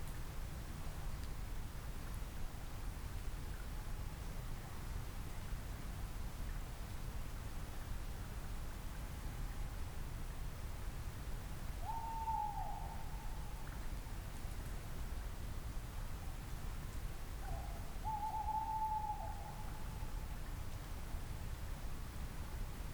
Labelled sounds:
Tawny Owl (Strix aluco)
- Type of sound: song